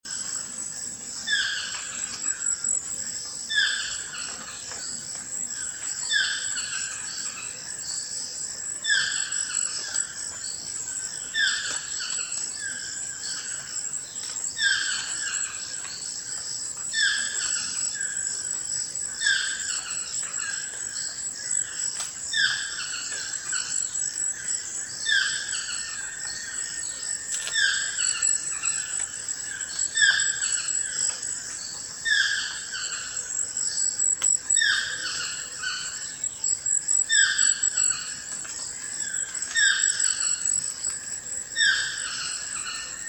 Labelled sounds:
Yellow-throated Toucan (Ramphastos ambiguus)
- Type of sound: song
- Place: Pipeline Road, Soberania National Park, Panama
- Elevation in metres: 70
- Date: 2020-07-16 07:45
- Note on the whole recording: Some noises were from small falling debris caused by a group of capuchin monkeys foraging overhead